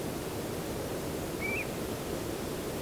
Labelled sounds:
Common Ringed Plover (Charadrius hiaticula)
- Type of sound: call, flight call, nocturnal flight call
- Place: Filey, North Yorkshire, England, United Kingdom
- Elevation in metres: 50
- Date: 2024-03-12 02:31